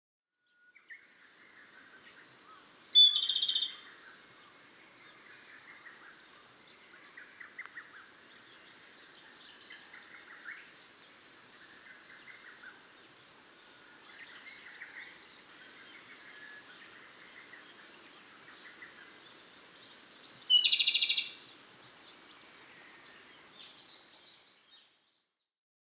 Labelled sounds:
Japanese Robin (Larvivora akahige)
- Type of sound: song
- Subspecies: tanensis
- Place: Tairo-Ike, Miyakejima, Japan
- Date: 2015-05-21 9:00